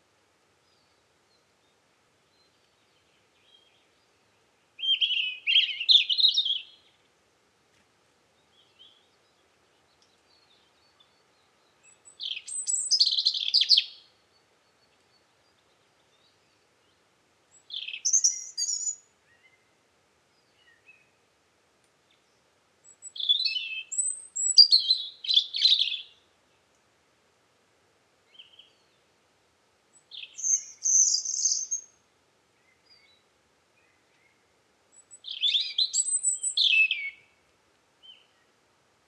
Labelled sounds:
European Robin (Erithacus rubecula)
- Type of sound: song